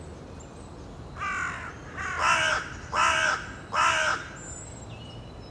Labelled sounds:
Carrion Crow (Corvus corone)
- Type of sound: call
- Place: Les préjaudes (near Feuguerolles-Bully), Calvados, Normandy, France
- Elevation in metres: 40
- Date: 2024-02-19 17:01